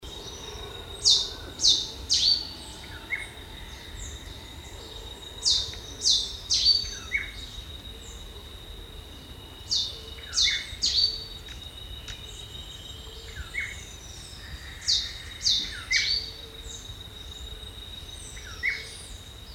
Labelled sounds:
Santa Marta Brushfinch (Atlapetes melanocephalus)
- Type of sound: duet, song
- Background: Henicorhina (song), Trogon personatus (song), Cranioleuca hellmayri (song), Myiarchus? (call)
- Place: Magdalena: San Lorenzo ridge, Sierra Nevada de Santa Marta, Colombia
- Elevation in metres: 1950
- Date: 2007-02-11 06:16
- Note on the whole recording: Humid forest. Krabbe (2008) cut 4. Tape reference: A 220-230, 231-235